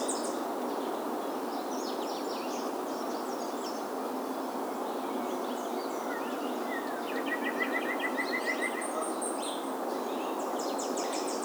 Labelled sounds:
Blackpoll Warbler (Setophaga striata)